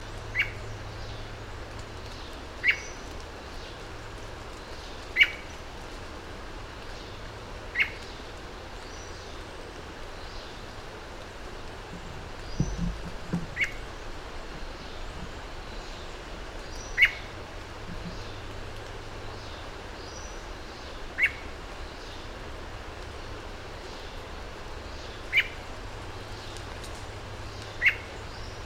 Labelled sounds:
White-throated Thrush (Turdus assimilis)
- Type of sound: call
- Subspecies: lygrus
- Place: Mex DF entrance Desierto de los Leones, Mexico
- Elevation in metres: 2900
- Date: 2016-07-09 10:00